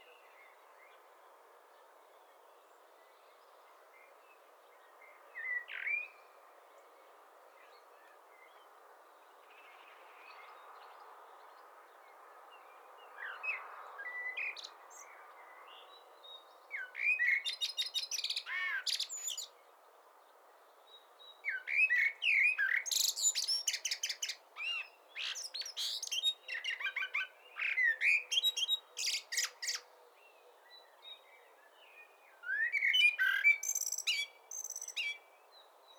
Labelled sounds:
Common Blackbird (Turdus merula)
- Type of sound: song